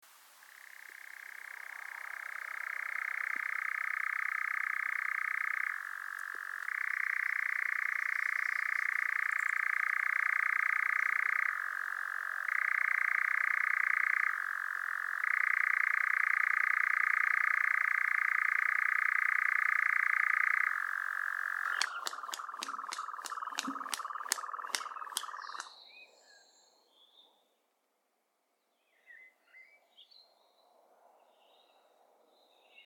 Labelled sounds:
European Nightjar (Caprimulgus europaeus)
- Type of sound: song
- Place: Ahola, Lieto, Finland
- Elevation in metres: 50
- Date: 2007-07-01